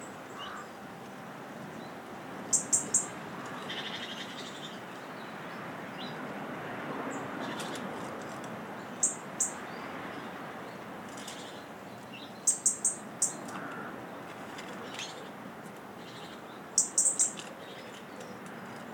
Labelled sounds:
European Robin (Erithacus rubecula)
- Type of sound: call
- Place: Ballymoney, Wexford, County Wexford, Ireland
- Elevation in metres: 40
- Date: 2022-08-25 09:00